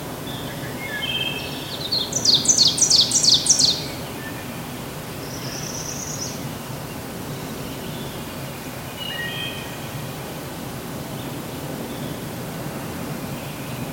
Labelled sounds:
Ovenbird (Seiurus aurocapilla)
- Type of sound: song
- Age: adult
- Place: Hawk Rise Sanctuary (near Linden), Union County, New Jersey, United States
- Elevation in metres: 0
- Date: 2020-05-14 07:00